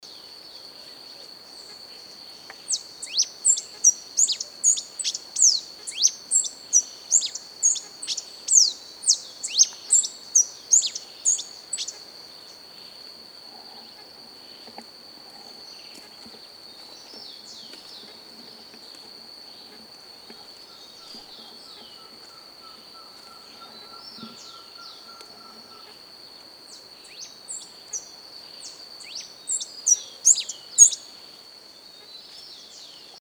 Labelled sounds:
Grey-throated Warbling Finch (Microspingus cabanisi)
- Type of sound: song
- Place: Turvo, Turvo, Paraná, Brazil
- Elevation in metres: 1000
- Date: 2014-11-25 08:08